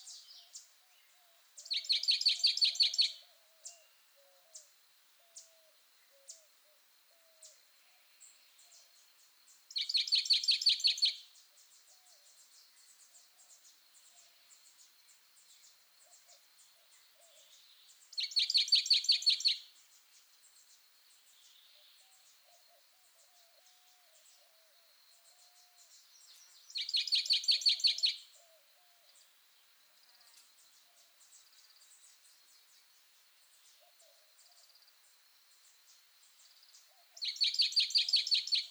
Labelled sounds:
Canyon Towhee (Melozone fusca)
- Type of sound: song